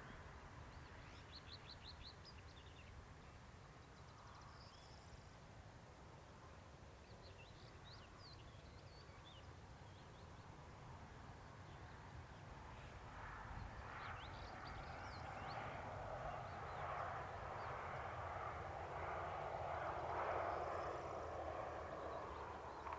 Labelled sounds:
Great Spotted Woodpecker (Dendrocopos major)
- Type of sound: drumming